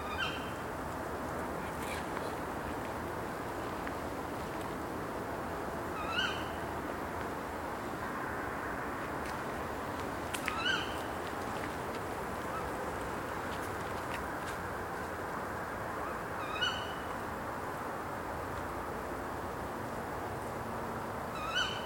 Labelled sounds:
Tawny Owl (Strix aluco)
- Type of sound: call